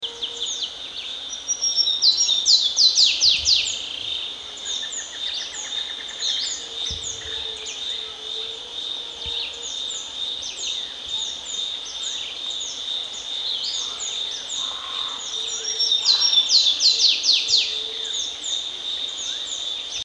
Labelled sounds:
Flavescent Warbler (Myiothlypis flaveola)
- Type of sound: song
- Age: adult
- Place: Pousada Piuval, Transpantaneira km 12, Poconé, MT, Brazil
- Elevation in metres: 120
- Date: 2020-11-04 08:00